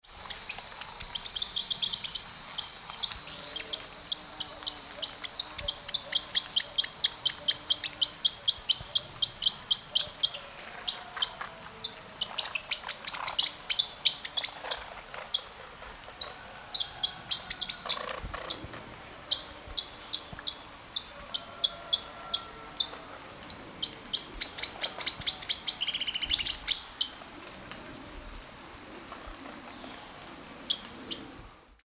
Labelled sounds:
Mottle-cheeked Tyrannulet (Phylloscartes ventralis)
- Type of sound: call, song
- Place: São José dos Pinhais, São José dos Pinhais, Paraná, Brazil
- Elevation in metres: 950
- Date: 2015-03-10 08:00